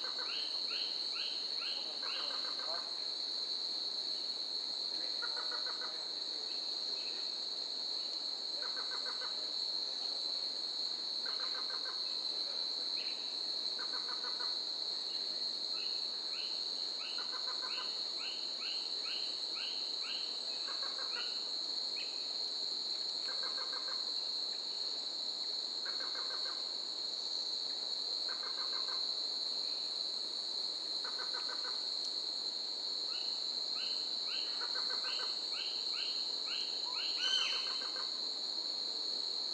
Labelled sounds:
Red-legged Crake (Rallina fasciata)